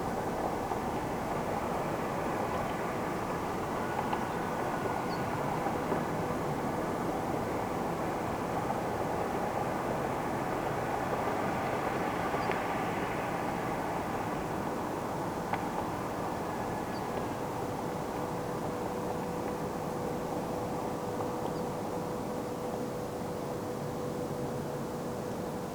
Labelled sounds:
Ortolan Bunting (Emberiza hortulana)
- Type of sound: nocturnal flight call